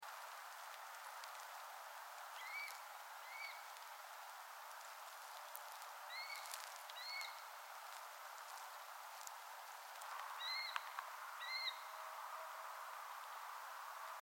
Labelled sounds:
Little Grebe (Tachybaptus ruficollis)
- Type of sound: flight call
- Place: Het Roderveld (near Rossum), Dinkelland, Overijssel, Netherlands
- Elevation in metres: 40
- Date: 2017-03-23 18:00